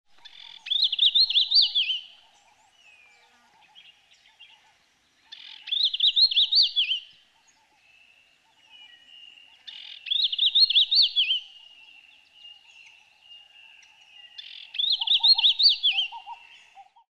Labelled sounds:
Northern Crombec (Sylvietta brachyura)
- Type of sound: song
- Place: Kiang West, Lower River, Gambia
- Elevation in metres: 40
- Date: 2018-06-22 07:00